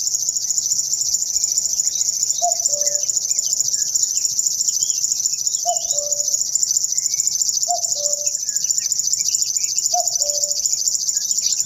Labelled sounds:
River Warbler (Locustella fluviatilis)
- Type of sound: song